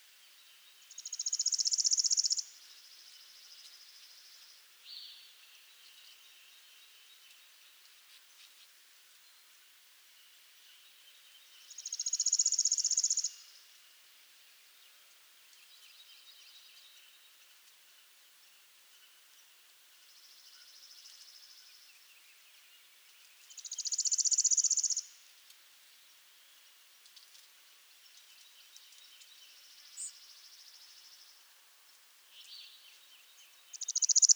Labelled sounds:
Palm Warbler (Setophaga palmarum)
- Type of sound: song